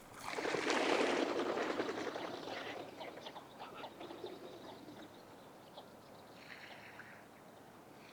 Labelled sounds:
Northern Shoveler (Spatula clypeata)
- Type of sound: flight call
- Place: Riserva naturale orientata Oasi Faunistica di Vendicari, Provincia di Siracusa, Sicilia, Italy
- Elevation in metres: 0
- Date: 2022-01-06 15:20